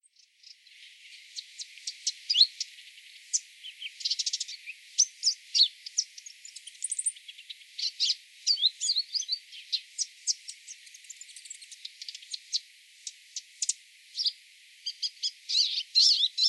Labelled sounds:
Palestine Sunbird (Cinnyris osea)
- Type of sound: song
- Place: Har Hanegev Hatzfoni, Be'er Sheva, South District, Israel
- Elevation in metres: 240
- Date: 2018-02-25 09:06
- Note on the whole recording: Male, some filtering of noise